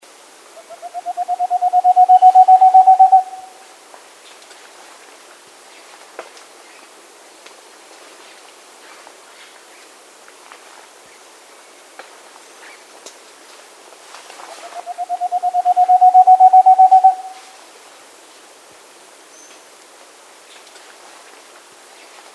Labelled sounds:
Moustached Antpitta (Grallaria alleni)
- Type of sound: song
- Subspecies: andaquiensis
- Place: Tandayapa Bird Lodge, Tandayapa Valley, Pichincha, Ecuador
- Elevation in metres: 1870
- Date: 2002-10-29 10:30